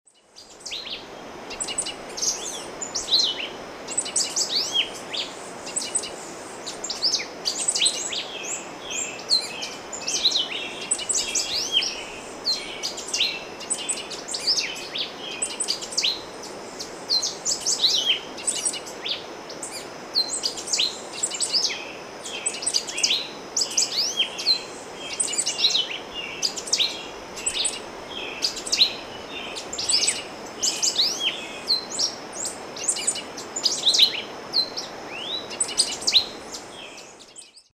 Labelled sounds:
White-lored Euphonia (Euphonia chrysopasta)
- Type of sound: song
- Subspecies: chrysopasta
- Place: Napo: Archidona, Ecuador
- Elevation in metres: 600